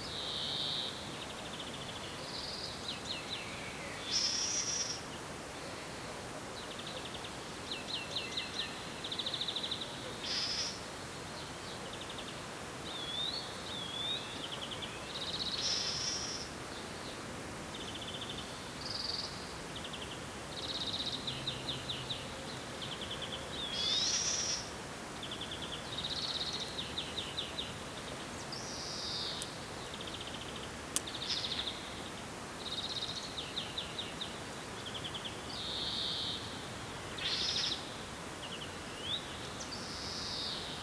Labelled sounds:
European Greenfinch (Chloris chloris)